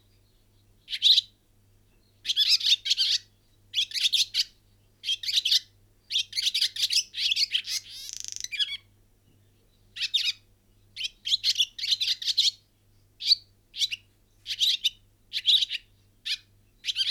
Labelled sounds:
Barn Swallow (Hirundo rustica)
- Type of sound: song